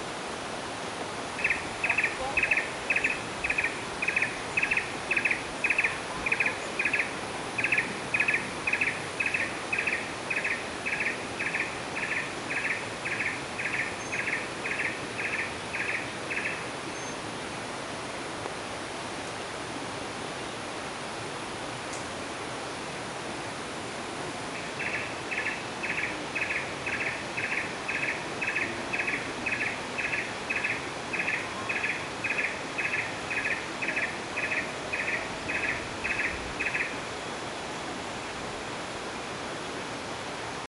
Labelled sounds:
Yellow-eared Barbet (Psilopogon australis)
- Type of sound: song